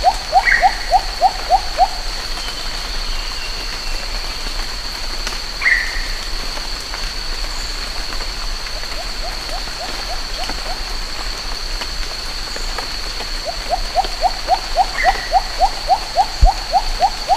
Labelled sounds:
Amboyna Cuckoo-Dove (Macropygia amboinensis)
- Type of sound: song